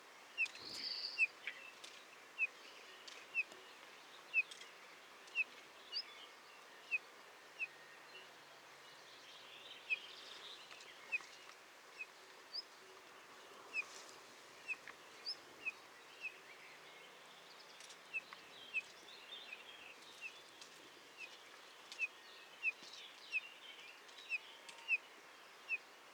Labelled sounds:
Common Rock Thrush (Monticola saxatilis)
- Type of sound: alarm call, call
- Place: Le Reposoir, Haute-Savoie, Auvergne-Rhône-Alpes, France
- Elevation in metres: 1800
- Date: 2020-06-06 17:00